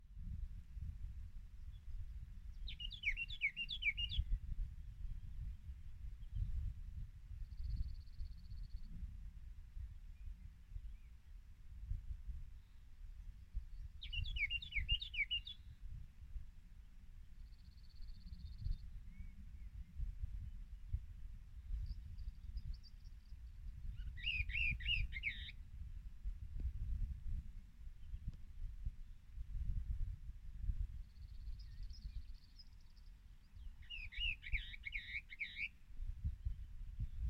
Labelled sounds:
Western Orphean Warbler (Curruca hortensis)
- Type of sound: song
- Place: Grambois, Vaucluse, Provence-Alpes-Côte d'Azur, France
- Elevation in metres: 550
- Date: 2019-05-03 08:00